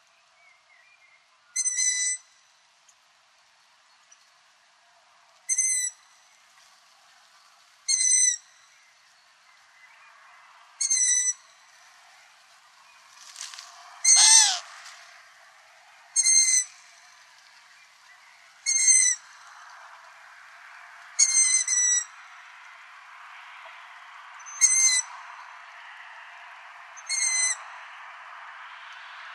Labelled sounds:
Long-eared Owl (Asio otus)